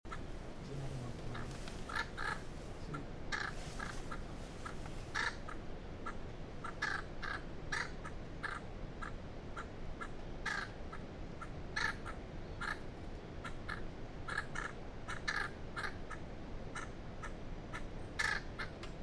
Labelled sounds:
Blue-banded Toucanet (Aulacorhynchus coeruleicinctis)
- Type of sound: call
- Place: Above San Antonio, Satipo, Junín, Peru
- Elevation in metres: 1600
- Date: 2016-08-02 16:30